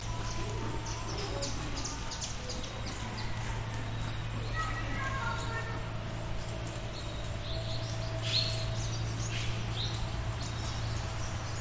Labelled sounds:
Bar-breasted Firefinch (Lagonosticta rufopicta)
- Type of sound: call
- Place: Grel rubber plantation, Abura, Ghana
- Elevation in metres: 40
- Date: 2015-06-05 09:00